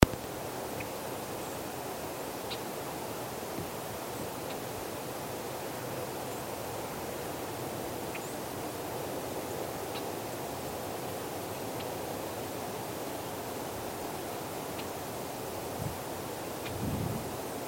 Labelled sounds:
Red-winged Blackbird (Agelaius phoeniceus)
- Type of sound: call
- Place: Oklahoma City, Oklahoma County, Oklahoma, United States
- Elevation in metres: 360
- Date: 2014-11-06 09:00
- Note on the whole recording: 6 birds male and female, 5-6m atop of dead tree. contact calls